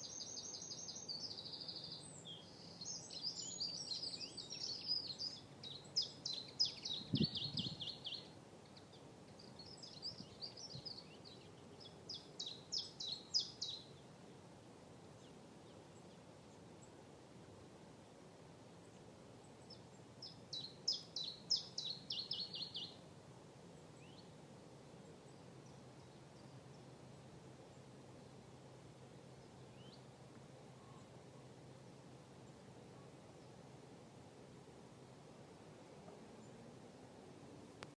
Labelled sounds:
Common Chiffchaff (Phylloscopus collybita)
- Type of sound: song